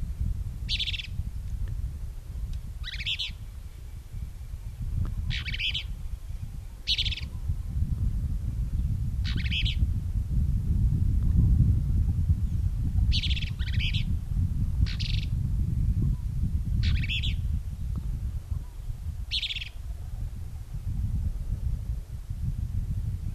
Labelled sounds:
Plain-crested Elaenia (Elaenia cristata)
- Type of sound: dawn song